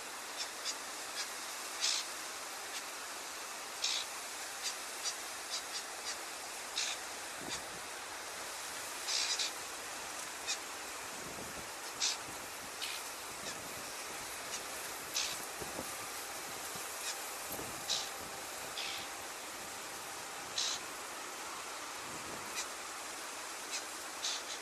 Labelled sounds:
Eurasian Reed Warbler (Acrocephalus scirpaceus)